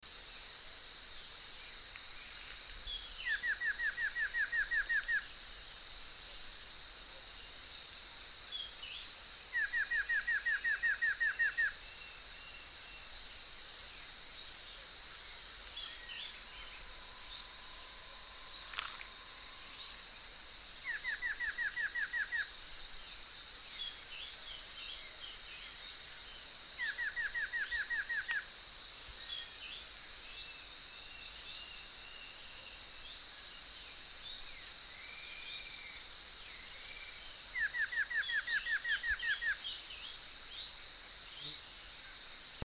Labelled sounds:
Variable Antshrike (Thamnophilus caerulescens)
- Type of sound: song
- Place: Morro da Turquia, Pomerode, Santa Catarina, Brazil
- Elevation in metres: 400
- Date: 2010-01-02 7:40